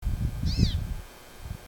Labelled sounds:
Hawaii Amakihi (Chlorodrepanis virens)
- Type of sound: call
- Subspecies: virens
- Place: Skyline Road, Mauna Kea, Hawaii Island, Hawaii [N 19° 52.313ʹ W 155° 22.839ʹ ], United States
- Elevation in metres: 2600
- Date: 2010-06-17 11:00